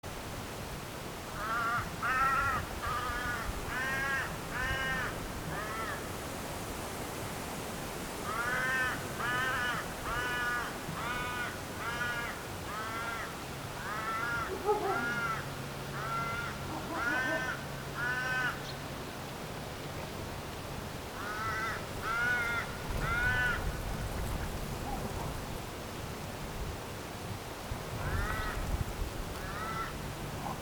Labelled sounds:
Hooded Crow (Corvus cornix)
- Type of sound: call
- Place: Kharabalinskiy rayon, Astrakhanskaya oblast', Russian Federation
- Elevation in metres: -20
- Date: 2016-10-15 08:00